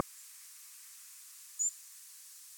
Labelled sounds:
European Robin (Erithacus rubecula)
- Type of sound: flight call
- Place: Maarn, Utrechtse Heuvelrug, Utrecht, Netherlands
- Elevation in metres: 10
- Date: 2018-09-29 03:00